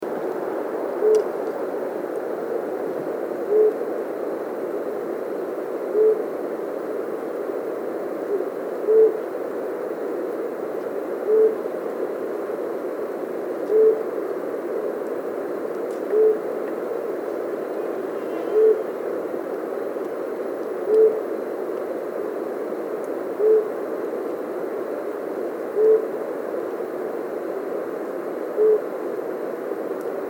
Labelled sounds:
Flammulated Owl (Psiloscops flammeolus)
- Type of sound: call
- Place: Mosquito Ridge Road, Placer County, California, United States
- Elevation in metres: 1500
- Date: 2016-06-10 00:39
- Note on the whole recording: mostly the single-note calls